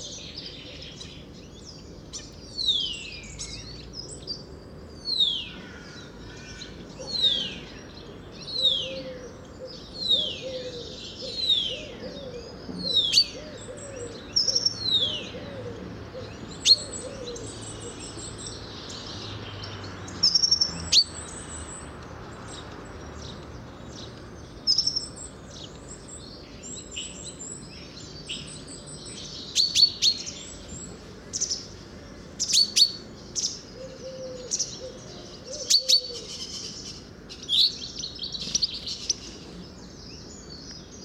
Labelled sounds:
Common Chaffinch (Fringilla coelebs)